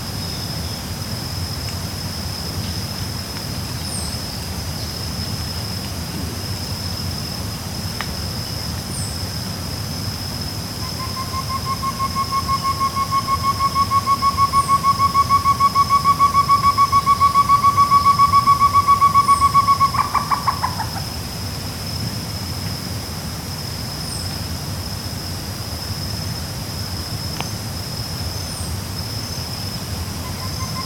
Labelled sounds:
Short-tailed Antthrush (Chamaeza campanisona)
- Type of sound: song